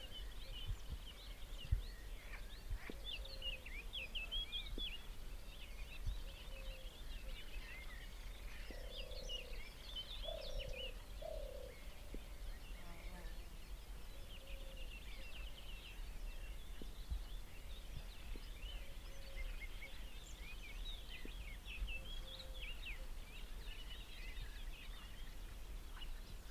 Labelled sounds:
European Turtle Dove (Streptopelia turtur)
- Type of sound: song